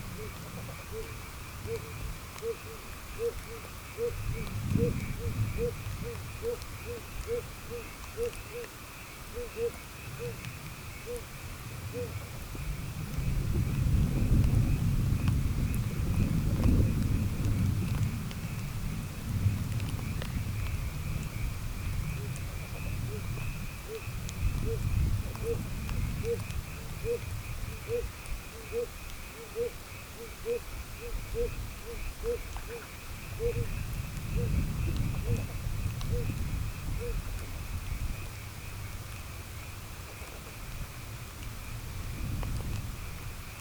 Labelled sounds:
Von Schrenck's Bittern (Ixobrychus eurhythmus)